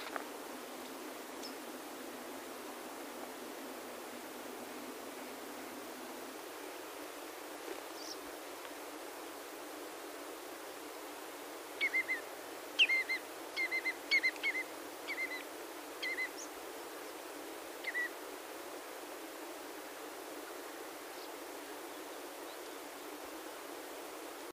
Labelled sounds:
Common Redshank (Tringa totanus)